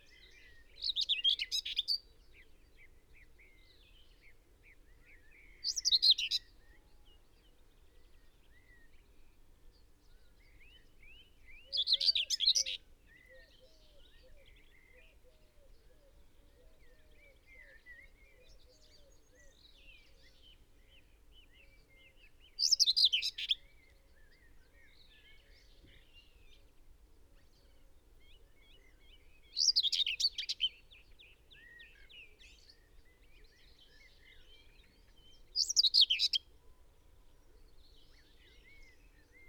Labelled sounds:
Common Whitethroat (Curruca communis)
- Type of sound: song